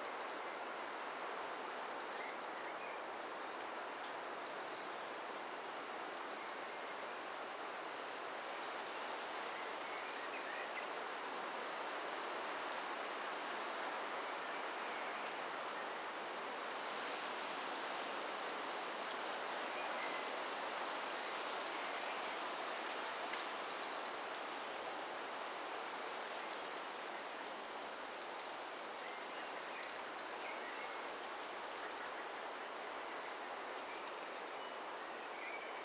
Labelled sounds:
European Robin (Erithacus rubecula)
- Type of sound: alarm call